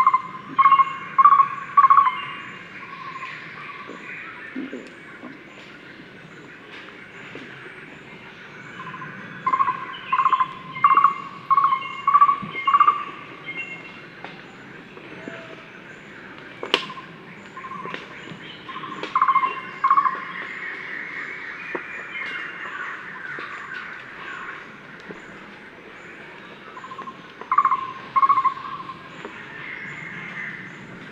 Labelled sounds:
Green-eared Barbet (Psilopogon faiostrictus)
- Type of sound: song